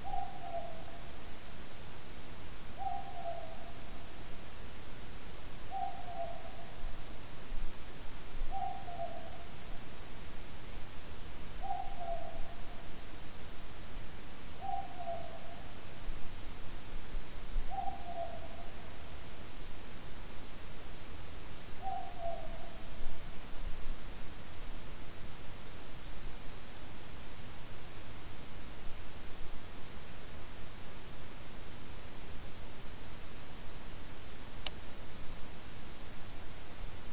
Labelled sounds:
Australian Boobook (Ninox boobook)
- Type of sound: song